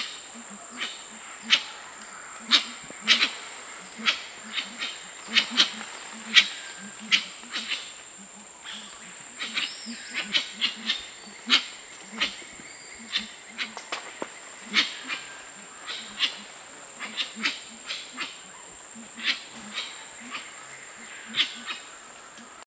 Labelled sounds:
Grey-winged Trumpeter (Psophia crepitans)